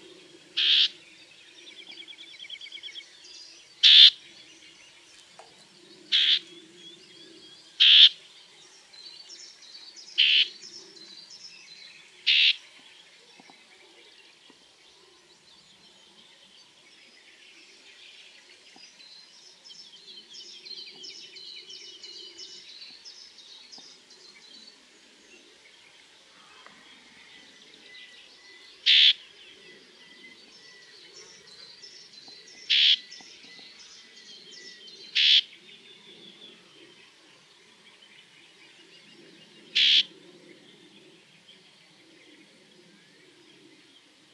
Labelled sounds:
Common Whitethroat (Curruca communis)